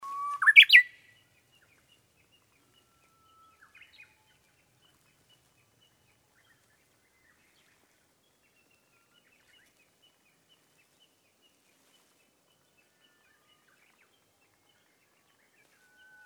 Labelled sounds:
Japanese Bush Warbler (Horornis diphone)
- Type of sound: call, song
- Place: Mt Hachimantai, Iwate Prefecture, Japan
- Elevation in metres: 1600
- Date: 2014-06-30 03:00